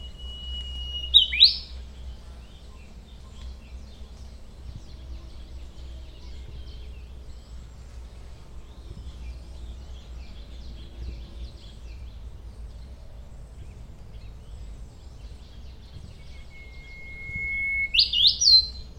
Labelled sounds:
Brown-flanked Bush Warbler (Horornis fortipes)
- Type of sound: song